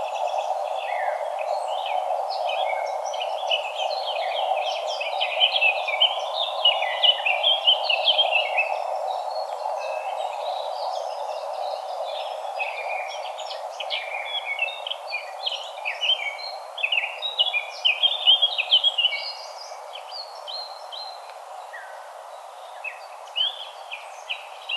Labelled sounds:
Eurasian Blackcap (Sylvia atricapilla)
- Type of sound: song